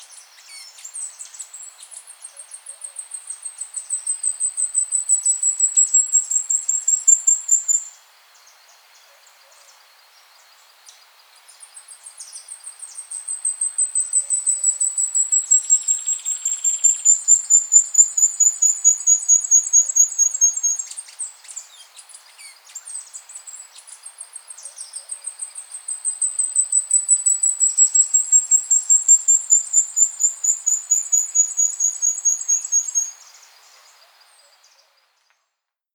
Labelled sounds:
Indigo Flowerpiercer (Diglossa indigotica)
- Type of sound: song
- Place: Las Tangaras, Choco, Colombia
- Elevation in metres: 1700
- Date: 2020-02-10 06:30